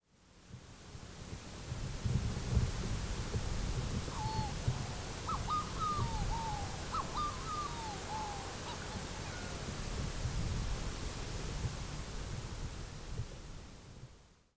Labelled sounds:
Manx Shearwater (Puffinus puffinus)
- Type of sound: nocturnal flight call
- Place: Rùm, Highland Council, Scotland, United Kingdom
- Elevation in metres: 10
- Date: 2024-03-30 02:22